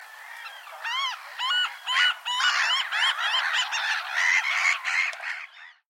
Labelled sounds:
Franklin's Gull (Leucophaeus pipixcan)
- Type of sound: call
- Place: Chablais de Cudrefin, VD, Switzerland
- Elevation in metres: 420
- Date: 2016-05-05 20:45
- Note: 2nd record for Switzerland. Advanced 2nd summer or adult bird associated with Black-headed Gulls. Call was given while bird was perched